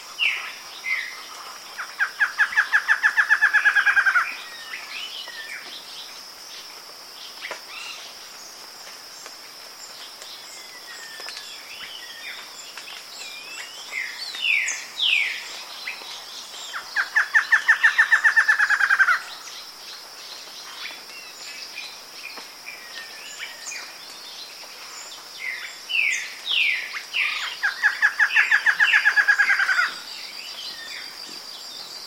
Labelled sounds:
Bar-crested Antshrike (Thamnophilus multistriatus)
- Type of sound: song